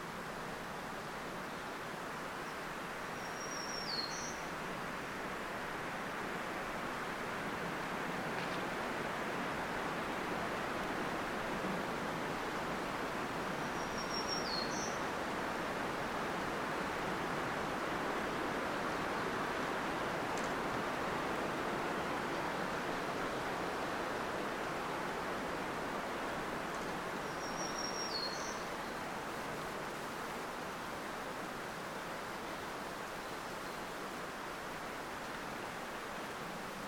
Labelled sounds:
Black-throated Green Warbler (Setophaga virens)